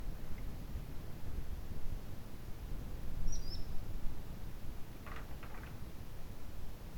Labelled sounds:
Common Sandpiper (Actitis hypoleucos)
- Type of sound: nocturnal flight call
- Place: Clevedon, North Somerset, England, United Kingdom
- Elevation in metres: 10
- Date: 2020-07-29 02:33